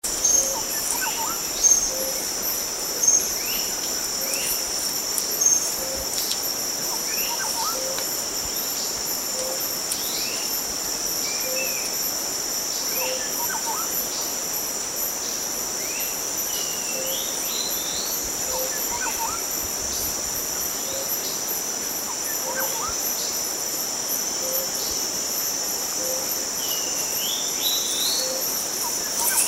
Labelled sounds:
Blue Ground Dove (Claravis pretiosa)
- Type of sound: song
- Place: La Marea, Darien, Panama
- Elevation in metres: 500
- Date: 2009-01-21
- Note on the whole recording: Constant 'poop...poop...poop' from the canopy of thick forest